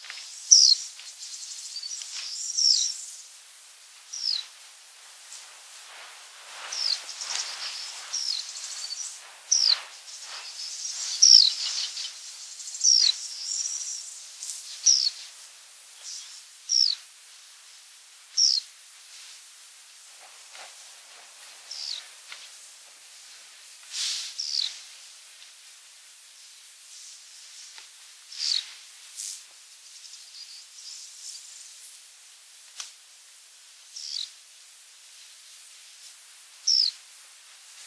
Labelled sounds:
Tawny Pipit (Anthus campestris)
- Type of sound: alarm call, flight call
- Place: La Palme, Aude, Languedoc-Roussillon, France
- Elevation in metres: 40
- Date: 2017-04-08 12:00